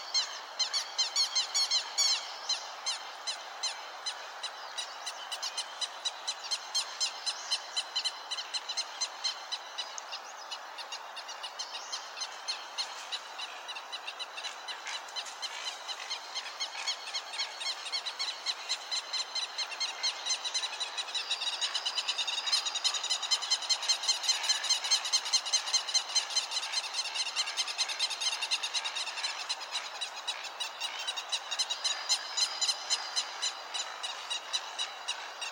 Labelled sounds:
Southern Lapwing (Vanellus chilensis)
- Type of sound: song